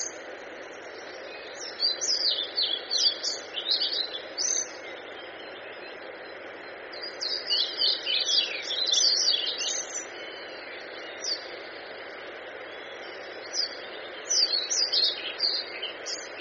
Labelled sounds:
European Pied Flycatcher (Ficedula hypoleuca)
- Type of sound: song